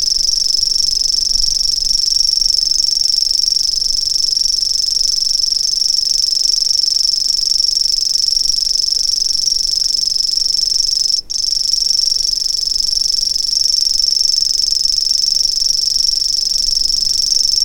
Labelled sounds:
Common Grasshopper Warbler (Locustella naevia)
- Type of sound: song